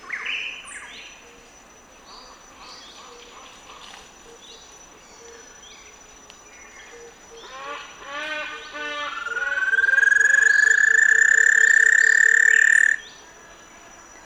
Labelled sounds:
Scaly-throated Honeyguide (Indicator variegatus)
- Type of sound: song